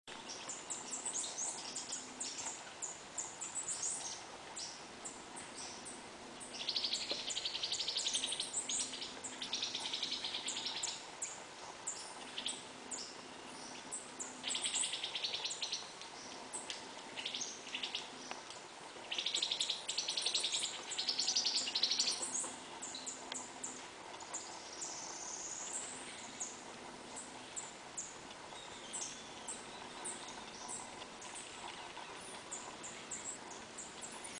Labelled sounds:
Brown Tanager (Orchesticus abeillei)
- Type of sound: call
- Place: Terceira Vargem, Parque Nacional da Serra do Itajaí, Blumenau, Santa Catarina, Brazil
- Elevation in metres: 300
- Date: 2007-04-29 8:25